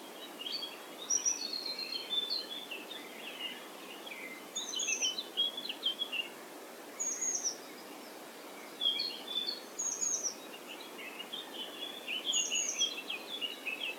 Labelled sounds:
Eurasian Blue Tit (Cyanistes caeruleus)